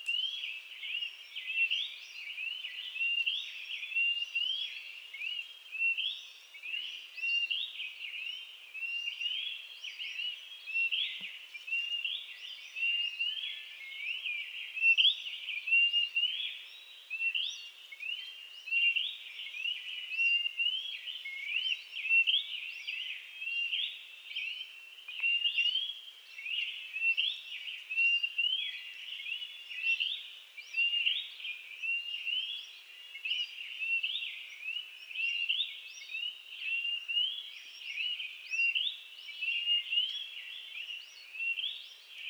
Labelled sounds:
Greater Pewee (Contopus pertinax)
- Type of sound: dawn song